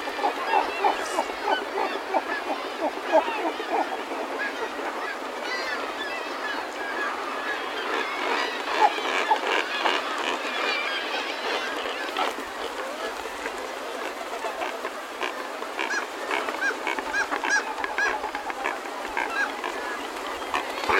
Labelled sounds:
European Shag (Gulosus aristotelis)
- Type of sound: call